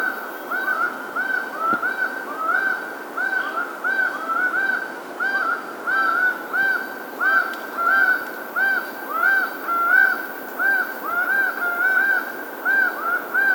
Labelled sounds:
Laughing Falcon (Herpetotheres cachinnans)
- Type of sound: song
- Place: Metropolitan Park, Panama city, Panama
- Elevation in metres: 100
- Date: 2019-02-09 07:30